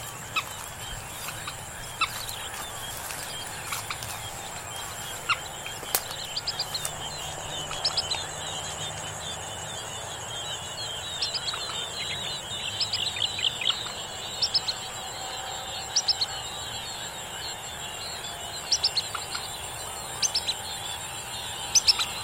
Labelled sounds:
Wandering Whistling Duck (Dendrocygna arcuata)
- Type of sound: call, flight call
- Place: Penampang Rice Paddies, Penampang, Sabah, Malaysia
- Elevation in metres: 10
- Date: 2013-08-13 16:00